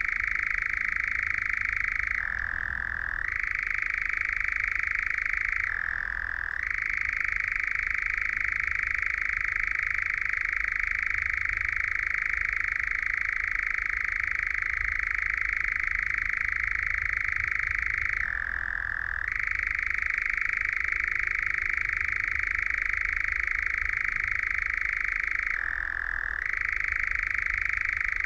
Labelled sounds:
European Nightjar (Caprimulgus europaeus)
- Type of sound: song